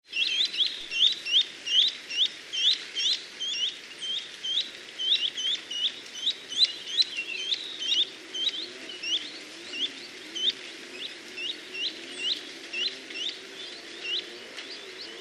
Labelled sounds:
Black-breasted Mannikin (Lonchura teerinki)
- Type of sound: call
- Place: Baliem Valley, Papua, Indonesia
- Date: 2009-07-21